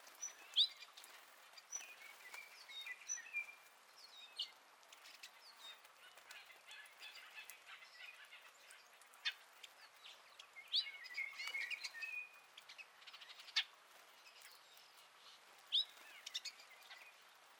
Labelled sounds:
Scott's Oriole (Icterus parisorum)